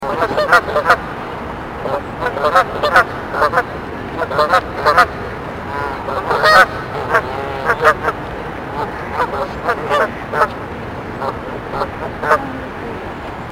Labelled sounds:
Canada Goose (Branta canadensis)
- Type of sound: call
- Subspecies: canadensis
- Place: Central Park, New York city, USA, United States
- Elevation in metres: 20
- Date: 2019-10-21 13:00
- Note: A pair of birds calling from a lake